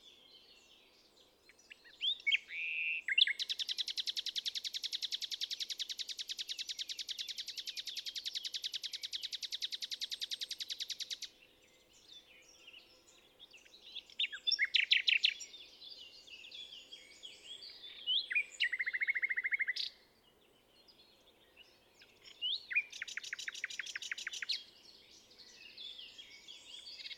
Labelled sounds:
Common Nightingale (Luscinia megarhynchos)
- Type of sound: song